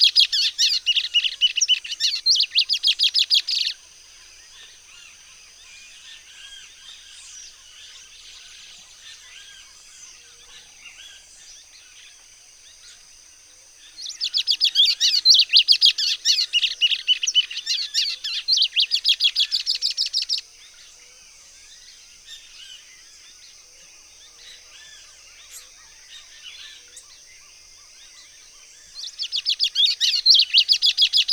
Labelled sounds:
Variable Seedeater (Sporophila corvina)
- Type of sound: song